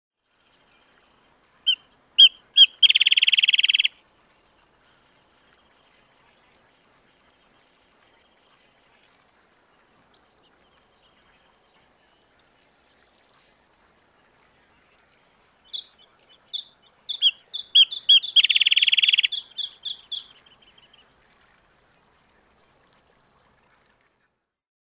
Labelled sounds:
Wrentit (Chamaea fasciata)
- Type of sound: song
- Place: Blue Sky Ecological Reserve (near Poway), San Diego County, California, United States
- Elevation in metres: 220
- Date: 2018-01-25 08:35